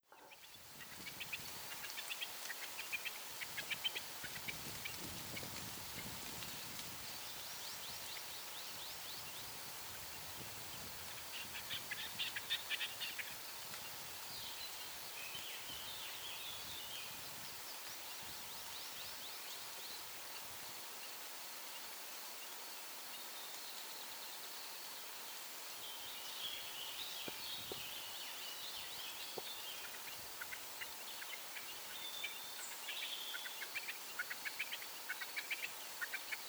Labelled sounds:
Rock Partridge (Alectoris graeca)
- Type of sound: call, song
- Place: San Giacomo, TE, Italy
- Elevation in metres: 1100
- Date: 2018-06-15 13:00
- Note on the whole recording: Calling from a rocky slope, foggy weather